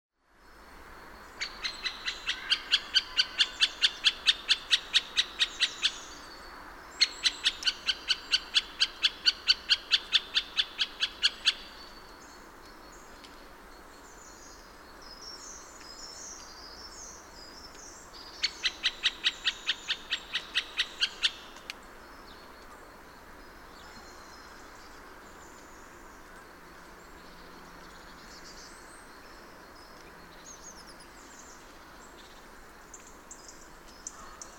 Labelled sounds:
Middle Spotted Woodpecker (Dendrocoptes medius)
- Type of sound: call
- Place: Lier, Antwerp, Flanders, Belgium
- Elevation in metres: 20
- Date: 2021-01-23 10:00